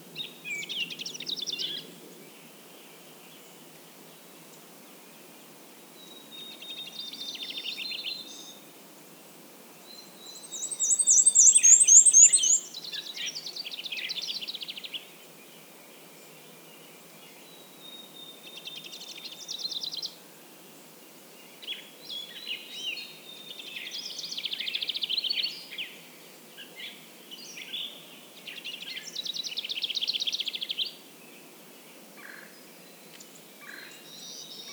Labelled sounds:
Black-and-white Warbler (Mniotilta varia)